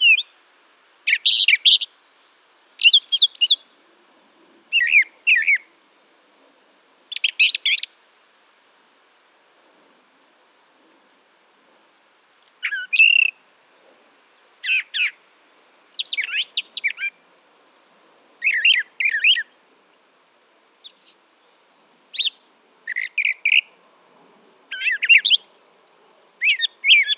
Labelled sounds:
Brown Thrasher (Toxostoma rufum)
- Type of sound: song